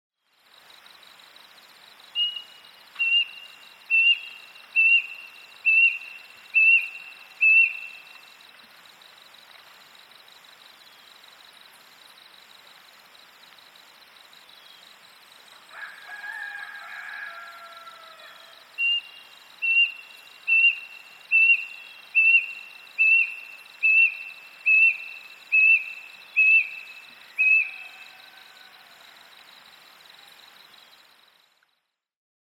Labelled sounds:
Brush Cuckoo (Cacomantis variolosus)
- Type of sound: song
- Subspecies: oreophilus
- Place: Tinsley, Western Highlands Province, Papua New Guinea
- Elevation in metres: 1300
- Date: 2013-11-17 05:00